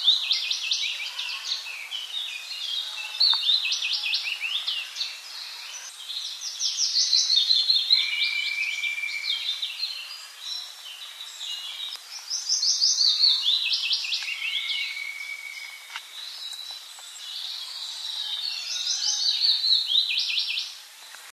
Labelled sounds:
Willow Warbler (Phylloscopus trochilus)
- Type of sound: song